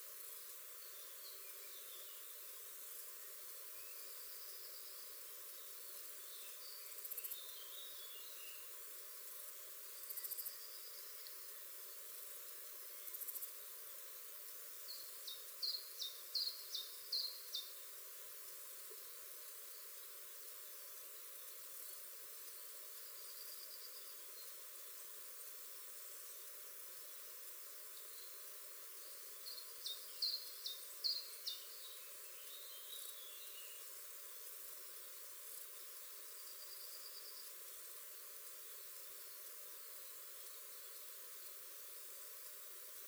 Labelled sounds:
Common Chiffchaff (Phylloscopus collybita)